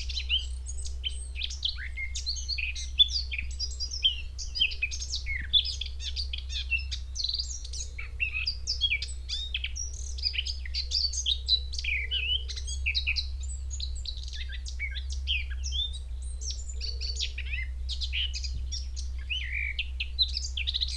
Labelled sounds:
Eurasian Blackcap (Sylvia atricapilla)
- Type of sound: song